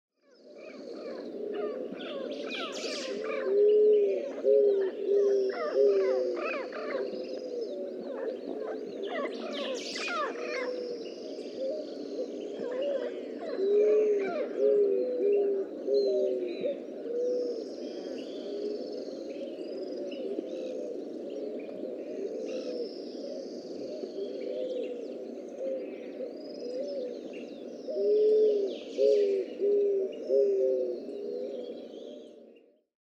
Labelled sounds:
Eared Dove (Zenaida auriculata)
- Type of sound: song
- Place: North-east of Taco Pozo, Chaco, Argentina
- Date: 2013-10-23 07:00